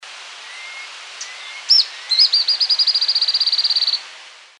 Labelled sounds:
Grey Elaenia (Myiopagis caniceps)
- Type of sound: call, song
- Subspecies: caniceps
- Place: Casca d'Anta, Parque Nacional da Serra da Canastra, Minas Gerais, Brazil
- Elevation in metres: 900
- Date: 1998-10-23 08:16
- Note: Casca d'Anta barbecue area. Edge of gallery forest. Two birds with female plumage